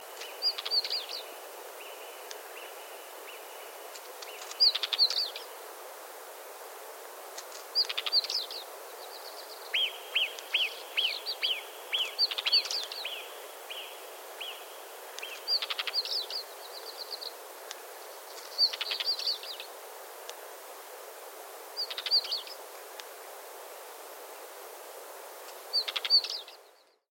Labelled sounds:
Northern Wheatear (Oenanthe oenanthe)
- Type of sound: song
- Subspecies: oenanthe
- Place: Innertkirchen, Oberhasli, Bern, Switzerland
- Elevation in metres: 2000
- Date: 2017-05-27 09:00